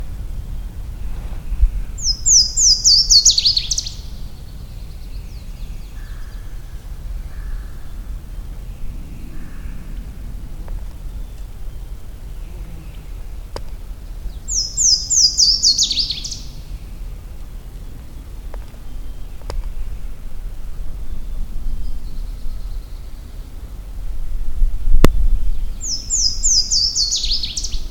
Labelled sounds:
Louisiana Waterthrush (Parkesia motacilla)
- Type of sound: song
- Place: Michigan, Sharon Hollow, United States
- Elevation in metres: 250
- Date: 2008-04-22